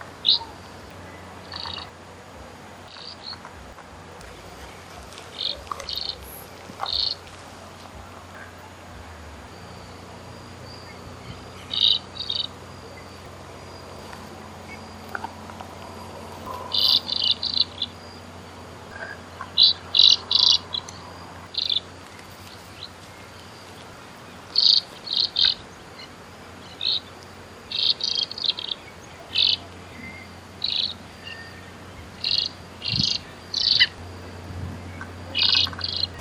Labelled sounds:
White-rumped Swallow (Tachycineta leucorrhoa)
- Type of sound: song
- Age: adult
- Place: Setor Samambaia, mata seca, perto da UFG-Agronomia, Goiânia-Goiás, Brazil
- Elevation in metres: 750
- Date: 2021-08-17 9:04